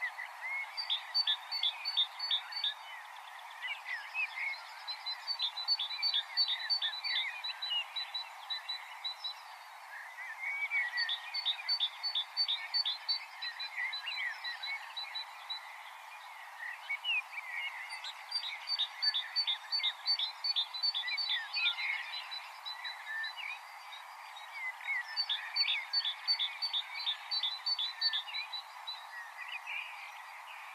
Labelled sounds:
Great Tit (Parus major)
- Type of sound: song